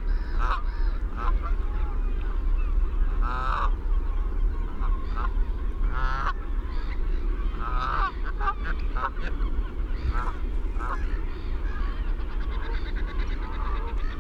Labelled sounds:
Canada Goose (Branta canadensis)
- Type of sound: call